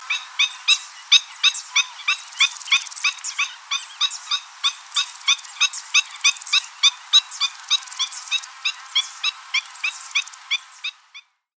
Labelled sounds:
Black-winged Stilt (Himantopus himantopus)
- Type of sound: call
- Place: Pêra, Silves, Faro, Portugal
- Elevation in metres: 0
- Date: 2016-04-20 15:00